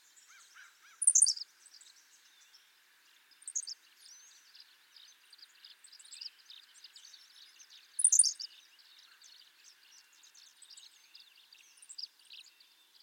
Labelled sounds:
Henslow's Sparrow (Centronyx henslowii)
- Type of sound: song